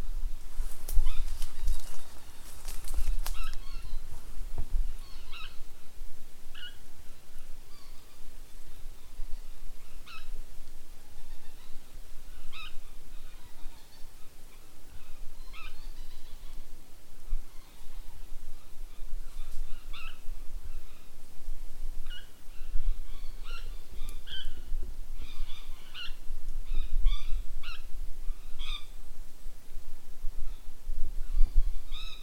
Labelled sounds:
Fuertes's Parrot (Hapalopsittaca fuertesi)